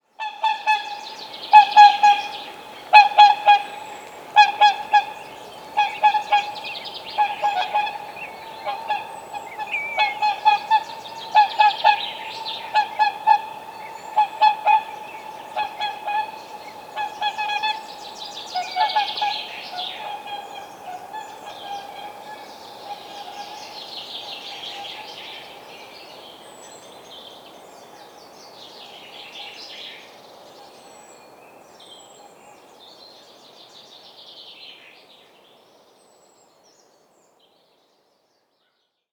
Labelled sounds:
Whooper Swan (Cygnus cygnus)
- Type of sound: flight call
- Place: Östersundom, Helsinki, Uusimaa, Finland
- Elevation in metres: 0
- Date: 2021-04-14 10:10
- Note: Flight calls from a pair